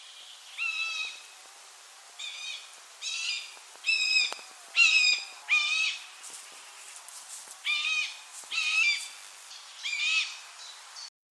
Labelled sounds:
Common Buzzard (Buteo buteo)
- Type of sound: call, flight call
- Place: Pléhédel, Côtes-d'Armor, Bretagne, France
- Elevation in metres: 100
- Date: 2020-07-07 17:30